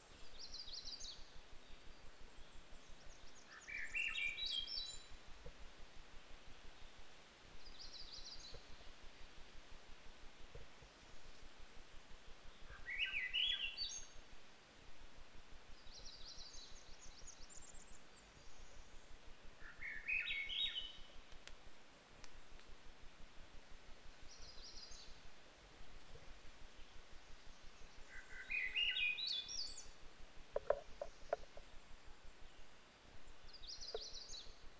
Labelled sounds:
Swainson's Thrush (Catharus ustulatus)
- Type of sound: song